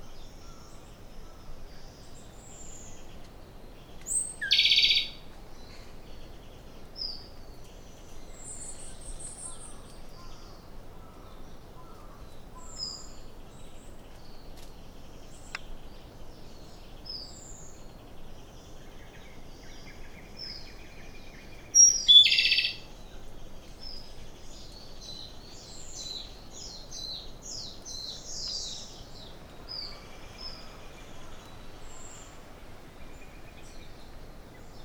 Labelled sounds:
Japanese Robin (Larvivora akahige)
- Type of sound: song